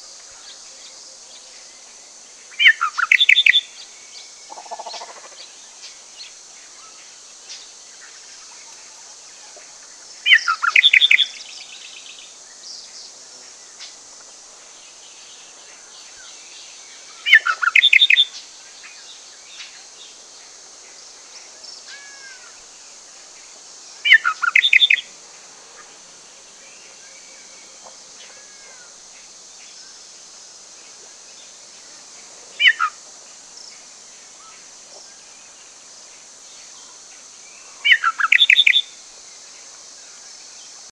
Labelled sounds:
Lesser Swamp Warbler (Acrocephalus gracilirostris)
- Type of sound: song